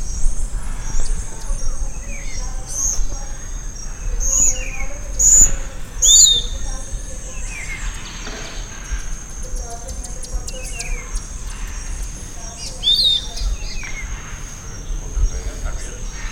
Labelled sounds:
Piratic Flycatcher (Legatus leucophaius)
- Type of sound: call